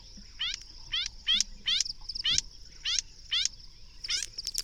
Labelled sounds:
Grey-backed Camaroptera (Camaroptera brevicaudata)
- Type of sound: call
- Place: East part of Queen Elizabeth National Park, Uganda
- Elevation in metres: 950
- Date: 2020-03-09 15:00